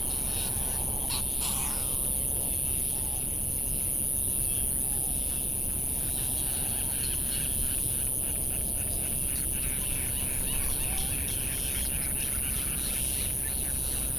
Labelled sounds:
Bonin Petrel (Pterodroma hypoleuca)